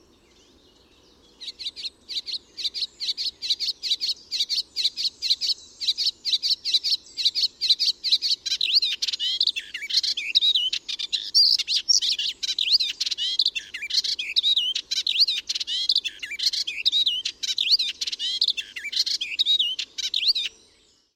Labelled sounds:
Melodious Warbler (Hippolais polyglotta)
- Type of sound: song
- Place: Grand Verger-Les Goureux, VOUREY, France
- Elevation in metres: 190
- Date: 2001-05-27